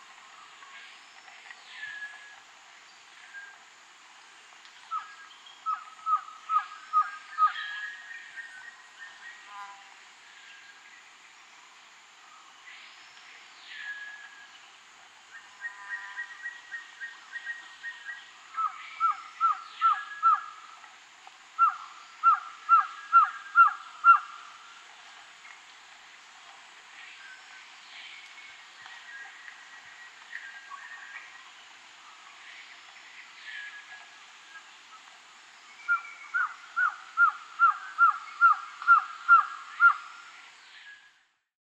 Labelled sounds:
Green-backed Trogon (Trogon viridis)
- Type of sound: song